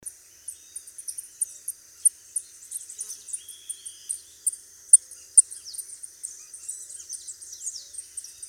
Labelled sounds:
Turquoise Tanager (Tangara mexicana)
- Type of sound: flight call
- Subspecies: mexicana
- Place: fields S of Peperpot plantation, Meerzorg, Commewijne, Suriname
- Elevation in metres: 10
- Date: 2019-08-08 07:28